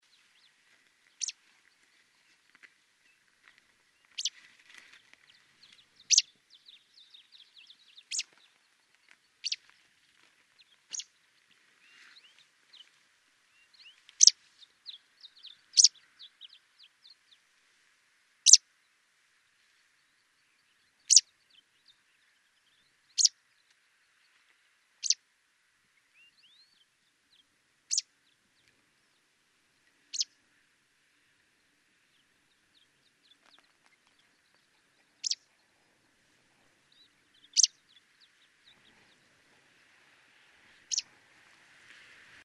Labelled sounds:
Mountain Pipit (Anthus hoeschi)
- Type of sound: call
- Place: Sani Pass road, Lesotho
- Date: 2014-10-28 13:00